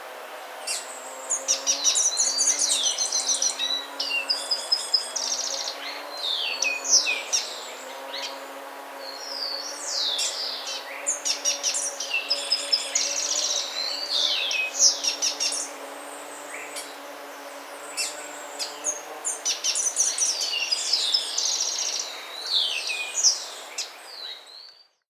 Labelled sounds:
Black-and-white Seedeater (Sporophila luctuosa)
- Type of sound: song
- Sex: male
- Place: Ibague, Tolima, Corregimiento de Juntas, Reserva Forestal El Palmar, Colombia
- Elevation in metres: 2600
- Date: 2020-08-27 11:00